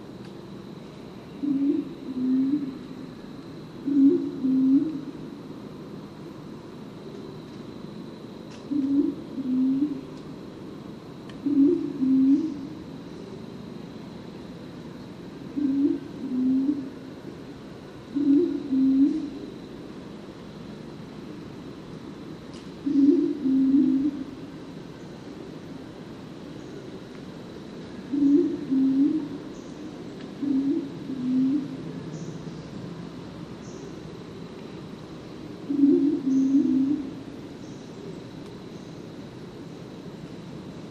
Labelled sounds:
Dark-backed Imperial Pigeon (Ducula lacernulata)
- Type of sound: song